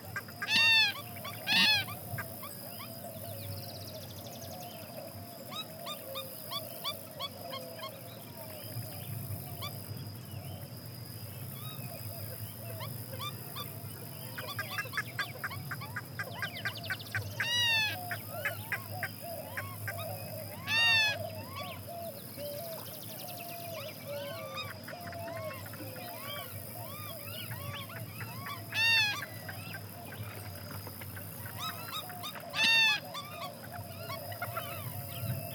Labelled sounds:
Purple Gallinule (Porphyrio martinica)
- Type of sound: call